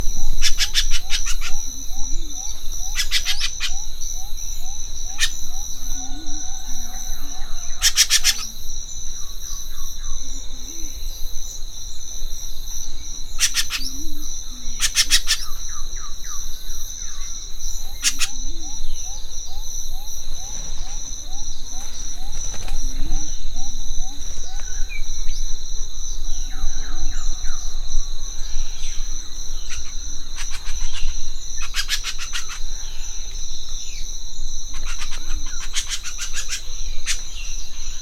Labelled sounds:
Tagula Honeyeater (Microptilotis vicina)
- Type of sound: alarm call
- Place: Junet/Panatinani, Milne Bay Province, Papua New Guinea
- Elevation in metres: 70
- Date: 2019-09-20 06:30
- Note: A pair alarm calling in disturbed forest/subsistence garden area on Junet Island